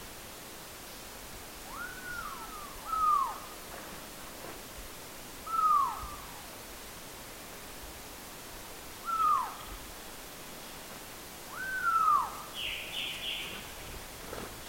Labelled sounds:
Bar-tailed Trogon (Apaloderma vittatum)
- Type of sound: call